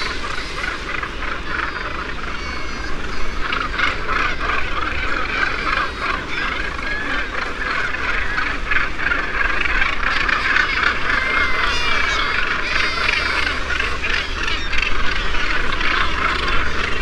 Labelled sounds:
Northern Gannet (Morus bassanus)